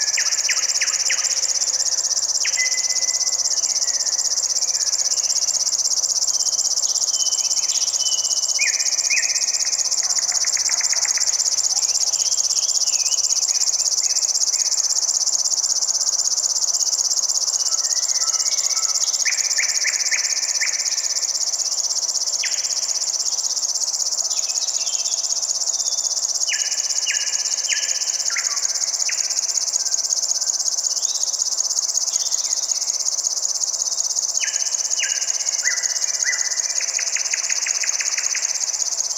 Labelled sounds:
River Warbler (Locustella fluviatilis)
- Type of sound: song